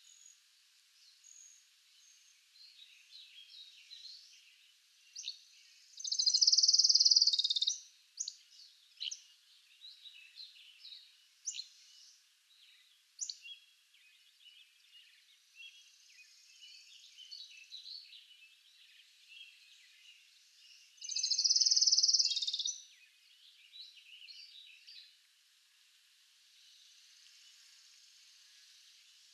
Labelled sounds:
Orange-crowned Warbler (Leiothlypis celata)
- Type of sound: song